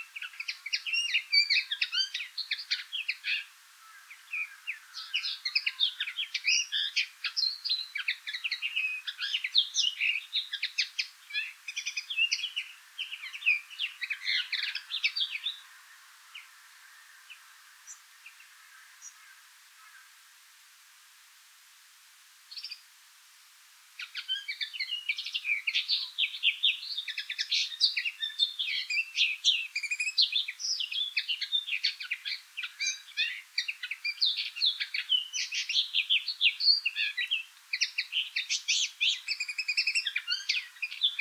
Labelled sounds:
Common Linnet (Linaria cannabina)
- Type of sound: song